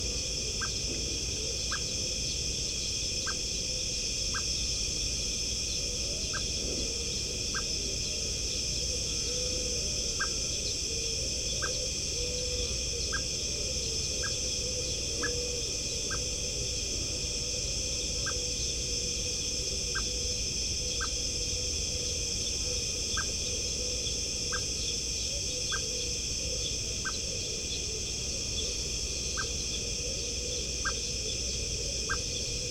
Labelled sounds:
Common Blackbird (Turdus merula)
- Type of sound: nocturnal flight call
- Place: Formentera (near Platja de Migjorn), Illes Balears, Illes Balears, Spain
- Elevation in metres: 10
- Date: 2021-07-20 05:40